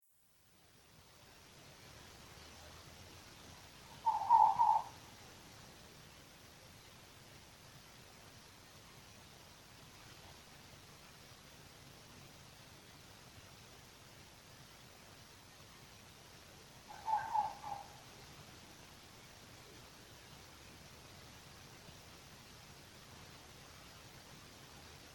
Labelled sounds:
Tawny Owl (Strix aluco)
- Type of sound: call
- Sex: male
- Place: Belchovi nivi, Strelcha, Pazardzhik Province, Bulgaria
- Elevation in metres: 650
- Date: 2016-01-30 18:11